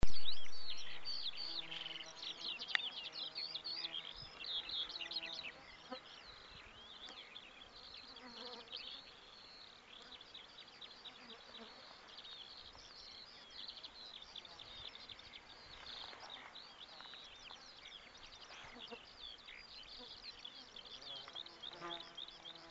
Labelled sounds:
Eurasian Skylark (Alauda arvensis)
- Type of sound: song
- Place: Poretskiy rayon, Chuvashia, Russian Federation
- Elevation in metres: 80
- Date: 2013-06-09 09:00